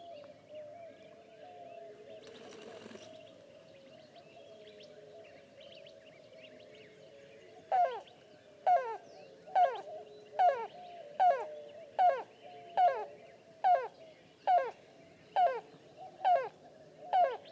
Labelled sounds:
Yellow-billed Cuckoo (Coccyzus americanus)
- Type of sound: song